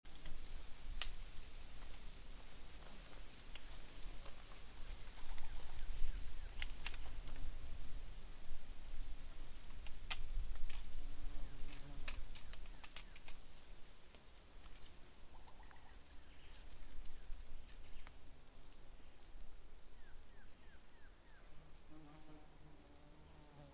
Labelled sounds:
Hazel-fronted Pygmy Tyrant (Pseudotriccus simplex)
- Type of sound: song
- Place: Miguelito Pipeline Rd., Cochabamba dept., Bolivia
- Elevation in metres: 1700
- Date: 2016-09-12 11:30